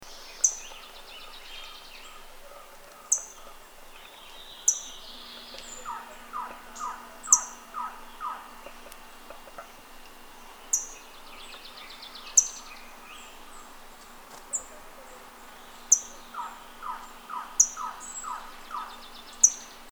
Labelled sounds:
Yellow-eyed Junco (Junco phaeonotus)
- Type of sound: call
- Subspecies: phaeonotus
- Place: Reserva de la Chara Pinta (Tufted Jay Preserve), Sinaloa, Mexico
- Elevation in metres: 2200
- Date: 2015-04-14 08:49